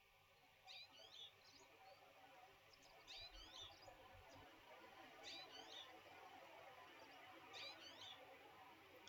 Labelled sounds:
Twite (Linaria flavirostris)
- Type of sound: song
- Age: adult
- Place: Yu Shu Zang Zu Zi Zhi Zhou, Qing Hai Sheng, China
- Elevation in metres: 4500
- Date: 2023-06-23 08:34